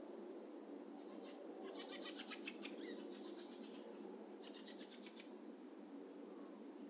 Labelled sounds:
Fieldfare (Turdus pilaris)
- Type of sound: call
- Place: Bobingen / Schwettinger -in Bayern, Germany
- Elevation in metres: 516
- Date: 2020-11-02